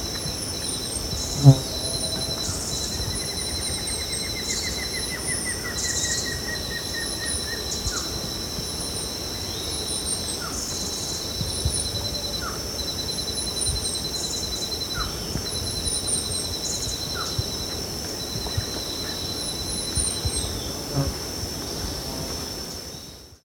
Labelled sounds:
Ecuadorian Piedtail (Phlogophilus hemileucurus)
- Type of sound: call